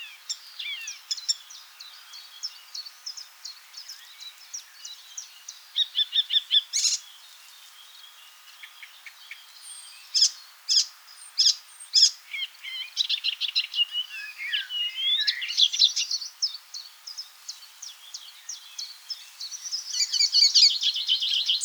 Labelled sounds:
Icterine Warbler (Hippolais icterina)